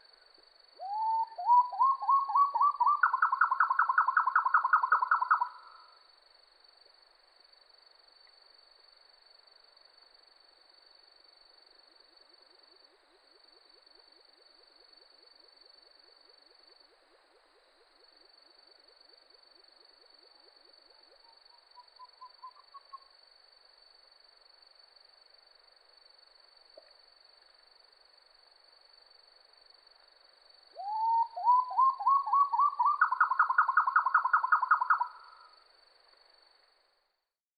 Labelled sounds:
Spotted Nightjar (Eurostopodus argus)
- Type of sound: song